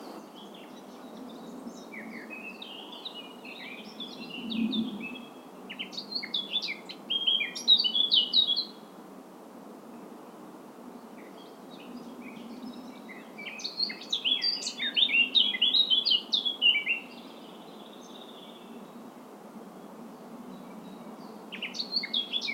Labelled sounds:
Eurasian Blackcap (Sylvia atricapilla)
- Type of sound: song
- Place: Augsburg, Augsburger Stadtwald, Haunstetter Geräumt -dohei, Germany
- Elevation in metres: 500
- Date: 2016-06-22 14:00